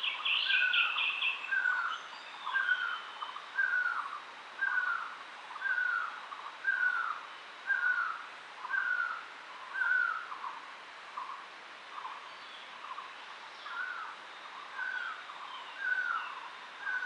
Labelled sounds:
Great Barbet (Psilopogon virens)
- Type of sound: song